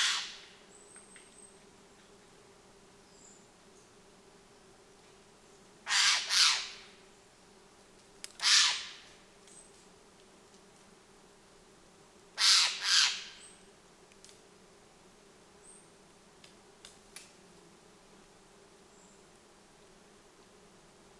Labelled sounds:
Eurasian Jay (Garrulus glandarius)
- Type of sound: call